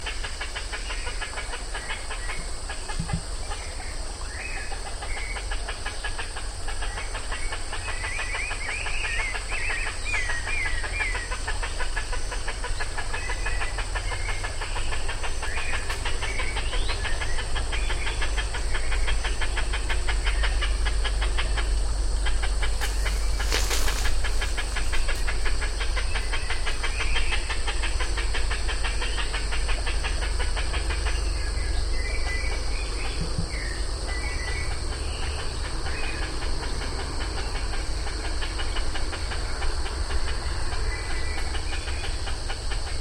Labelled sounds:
West Mexican Chachalaca (Ortalis poliocephala)
- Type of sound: call
- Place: El cobano, Colima, Mexico
- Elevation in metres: 800
- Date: 2016-05-16 19:30
- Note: wildtronics mono amplified and DR05